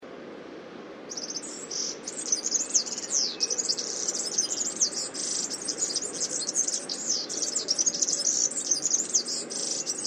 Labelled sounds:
European Serin (Serinus serinus)
- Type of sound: song
- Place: Genoa (near Genova), Città Metropolitana di Genova, Liguria, Italy
- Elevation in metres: 140
- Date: 2021-04-17 18:30
- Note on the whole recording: A male of European Serin singing from the foliage of a privet in a private garden in Genoa